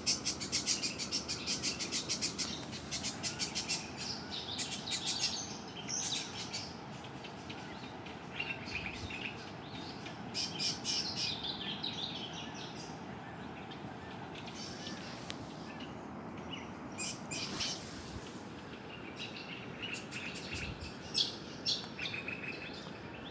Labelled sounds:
Brown Honeyeater (Lichmera indistincta)
- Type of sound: call